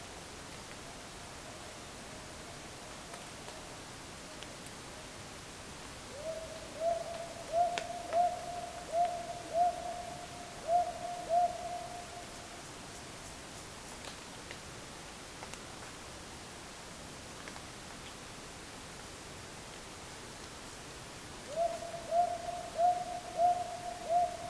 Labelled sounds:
Northern Boobook (Ninox japonica)
- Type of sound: song